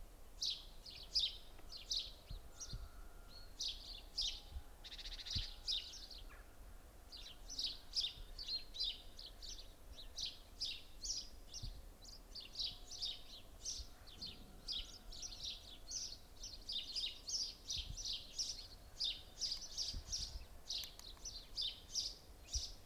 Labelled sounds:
House Sparrow (Passer domesticus)